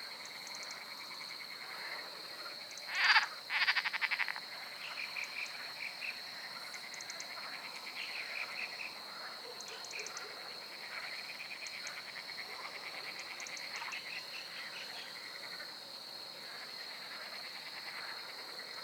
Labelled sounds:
White-throated Kingfisher (Halcyon smyrnensis)